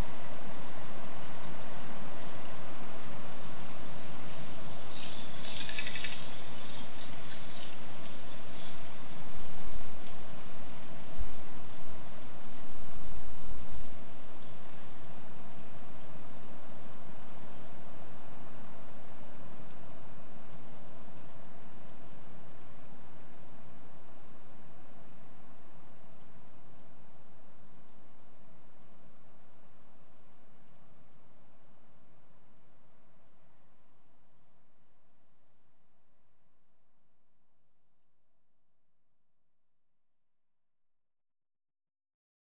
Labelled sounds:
Tawny Owl (Strix aluco)